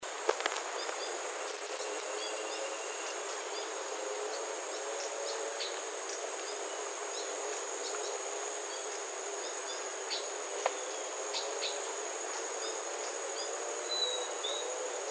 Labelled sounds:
Yellow-collared Chlorophonia (Chlorophonia flavirostris)
- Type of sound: call
- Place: 2.7km E Alto Tambo, Esmeraldas, Ecuador
- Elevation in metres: 890
- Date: 1997-07-29 09:45
- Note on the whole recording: Natural calls from a bird (female?) about 30m up in fruiting Melostome